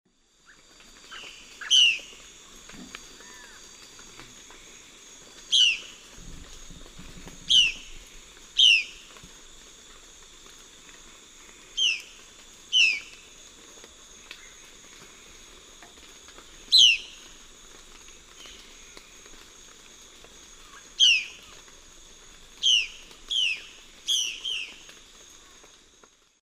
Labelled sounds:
Violaceous Jay (Cyanocorax violaceus)
- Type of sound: call
- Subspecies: violaceus
- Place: Sucumbíos: 'Sacha Lodge', n bank Río Napo, Ecuador
- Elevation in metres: 220